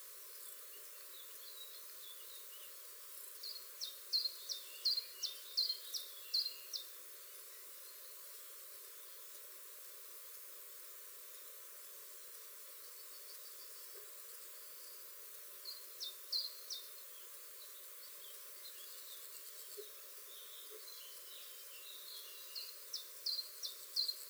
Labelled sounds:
Common Chiffchaff (Phylloscopus collybita)